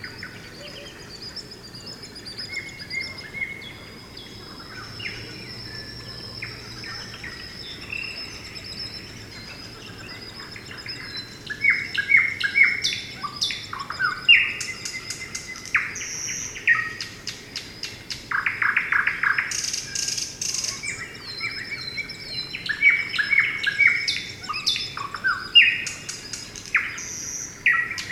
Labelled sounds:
Thrush Nightingale (Luscinia luscinia)
- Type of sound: song